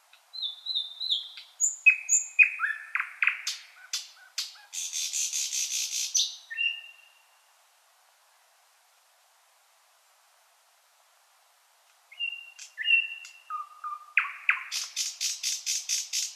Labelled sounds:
Thrush Nightingale (Luscinia luscinia)
- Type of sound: song